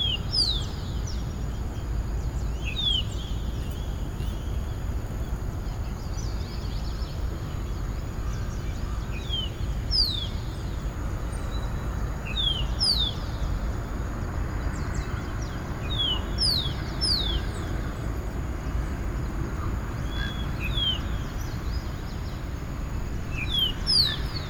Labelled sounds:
Rufous-collared Sparrow (Zonotrichia capensis)
- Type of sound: song